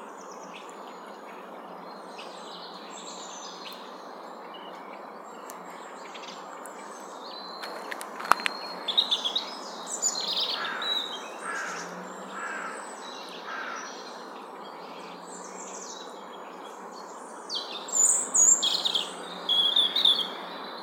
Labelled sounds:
European Robin (Erithacus rubecula)
- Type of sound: song